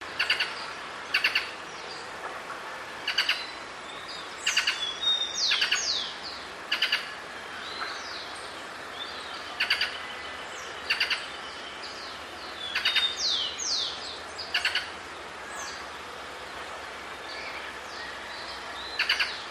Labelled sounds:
Plush-crested Jay (Cyanocorax chrysops)
- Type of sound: call
- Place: São Mateus do Sul, Parana, Brazil
- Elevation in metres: 800
- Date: 2012-11-01 08:00